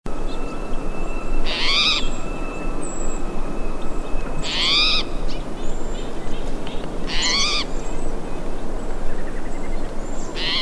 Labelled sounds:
Spotted Towhee (Pipilo maculatus)
- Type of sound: call
- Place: Rocky Point Bird Observatory, Metchosin, Vancouver Island, BC, Canada
- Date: 2012-09-01 07:28